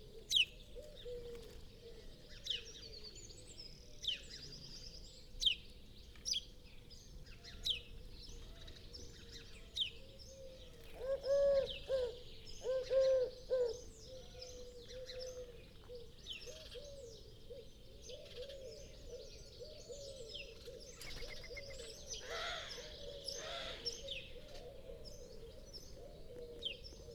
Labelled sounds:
Eurasian Collared Dove (Streptopelia decaocto)